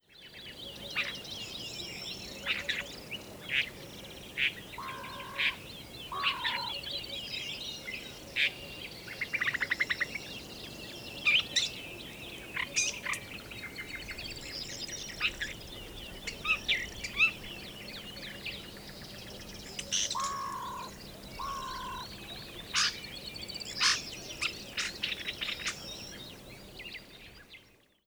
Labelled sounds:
Woodchat Shrike (Lanius senator)
- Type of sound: call, song
- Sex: male
- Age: adult
- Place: Tierra de Alba (near Olmillos de Castro), Zamora, Castile and León, Spain
- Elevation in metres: 800
- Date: 2023-04-21 07:35